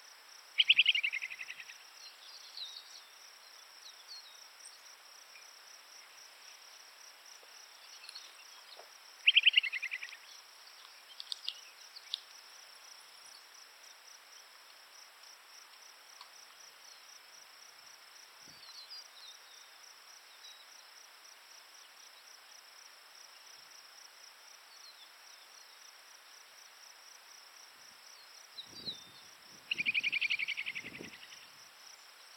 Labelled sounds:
Upland Sandpiper (Bartramia longicauda)
- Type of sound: song
- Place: Mounds View Park (near Blue Mounds), Dane County, Wisconsin, United States
- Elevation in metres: 420
- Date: 2018-06-12 08:00